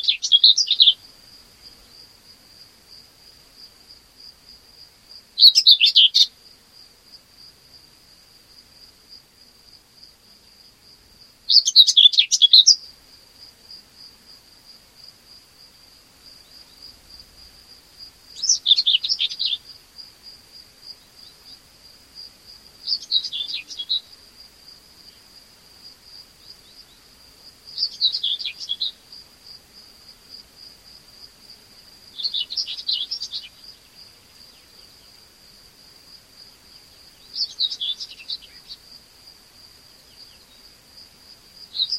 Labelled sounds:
Common Whitethroat (Curruca communis)
- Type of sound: song